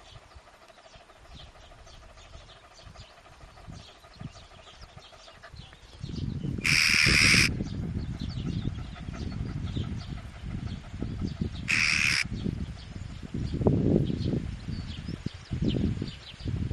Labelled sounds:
Western Jackdaw (Coloeus monedula)
- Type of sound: call